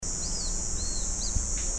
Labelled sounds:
Rufous-thighed Kite (Harpagus diodon)
- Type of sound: song
- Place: RPPN Morro dos Zimbros, Porto Belo, Santa Catarina, Brazil
- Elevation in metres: 100
- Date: 2006-01-03
- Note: trissilabic song, in flight